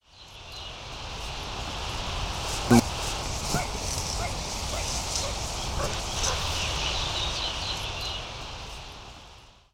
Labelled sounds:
Little Crake (Zapornia parva)
- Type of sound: song
- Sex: male
- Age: adult
- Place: Iseo (near Clusane), Provincia di Brescia, Lombardia, Italy
- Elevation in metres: 190
- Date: 2021-05-26 06:22